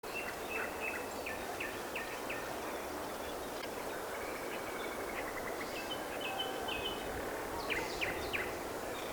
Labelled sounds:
Common Cuckoo (Cuculus canorus)
- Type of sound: call
- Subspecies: subtelephonus
- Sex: female
- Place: Temirlan, Ordabasy District, South Kazakhstan, Kazakhstan
- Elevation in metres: 280
- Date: 2014-05-15 06:00